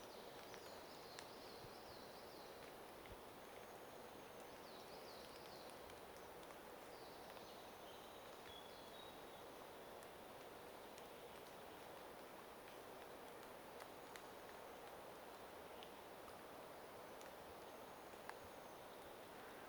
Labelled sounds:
Black Woodpecker (Dryocopus martius)